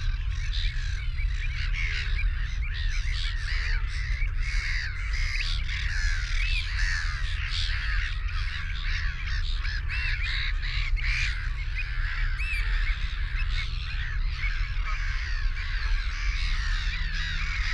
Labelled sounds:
Black-headed Gull (Chroicocephalus ridibundus)